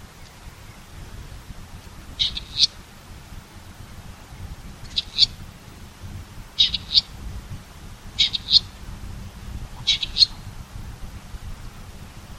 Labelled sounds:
Grey Partridge (Perdix perdix)
- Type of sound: song